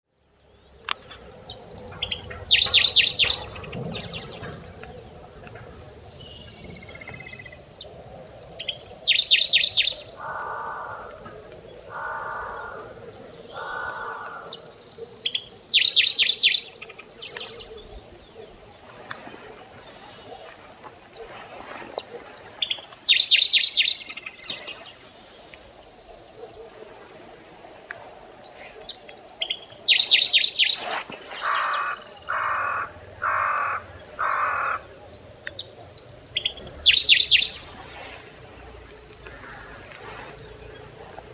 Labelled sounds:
Middendorff's Grasshopper Warbler (Helopsaltes ochotensis)
- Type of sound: song
- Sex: male
- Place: Ust-Bolsheretsky District, Kamchatka Krai, Russian Federation
- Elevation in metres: 30
- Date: 2019-07-01 05:30